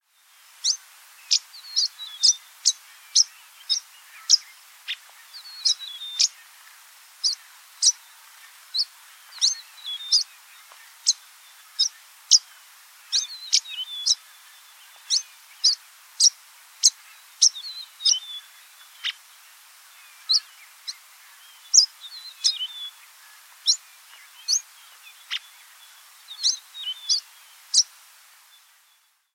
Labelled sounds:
Pin-tailed Whydah (Vidua macroura)
- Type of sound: song
- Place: Shaw Park, Bathurst District, Eastern Cape, South Africa
- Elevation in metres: 70
- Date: 2017-12-11 07:03